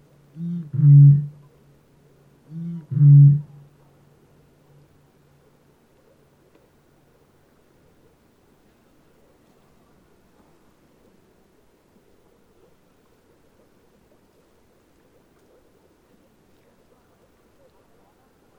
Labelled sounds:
Eurasian Bittern (Botaurus stellaris)
- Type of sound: song